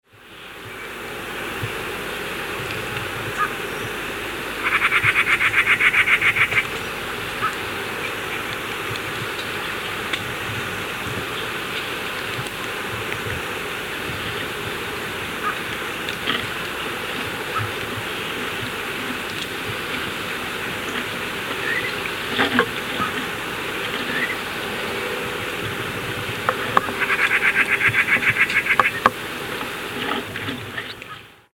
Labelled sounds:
Yellow-billed Cacique (Amblycercus holosericeus)
- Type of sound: call
- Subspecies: flavirostris
- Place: Guayas: Cerro Blanco, Ecuador
- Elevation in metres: 50
- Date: 1995-12-06 11:00